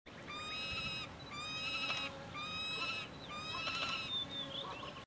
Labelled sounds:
Peregrine Falcon (Falco peregrinus)
- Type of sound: call
- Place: Hazarmerd, Sulaymaniyah, Iraq
- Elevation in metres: 950
- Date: 2016-04-23 08:30
- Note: Bird videoed while vocalizing. A pair, calling while hunting near nest site